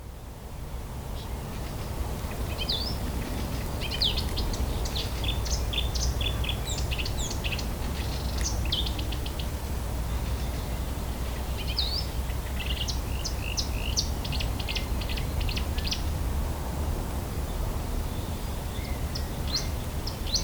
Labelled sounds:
Marsh Warbler (Acrocephalus palustris)
- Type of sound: call, song
- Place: Combe d'en Haut, Lajoux, Jura, France
- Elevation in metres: 1000
- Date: 2013-05-27 08:00
- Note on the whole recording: Imitating what seems to be Common Buzzard (0:34), Barn Swallow (0:45), also sounds reminiscent of Tawny-flanked Prinia or Yellow-breasted Apalis (?) and Dark-capped Yellow Warbler (1:21 - 1:25). This singer was also heard to give African Yellow White-eye like calls (audible XC135931, end of recording), as well as several additional European species